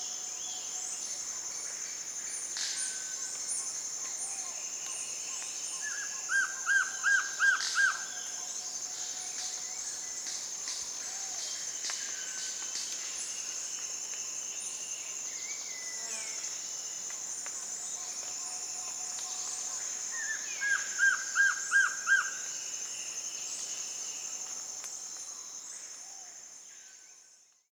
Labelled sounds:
Collared Trogon (Trogon collaris)
- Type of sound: song